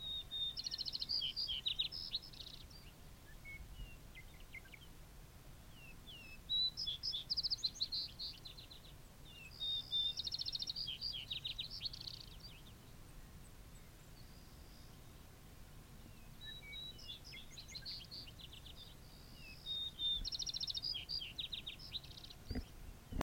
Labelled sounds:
Vesper Sparrow (Pooecetes gramineus)
- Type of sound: song